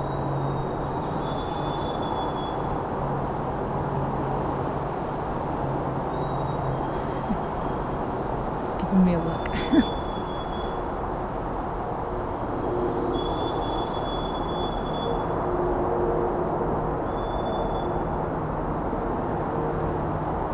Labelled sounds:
White-throated Sparrow (Zonotrichia albicollis)
- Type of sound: song